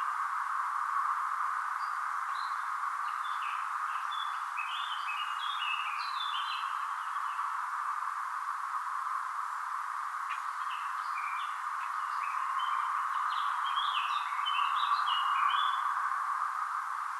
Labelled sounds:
Eurasian Blackcap (Sylvia atricapilla)
- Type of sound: song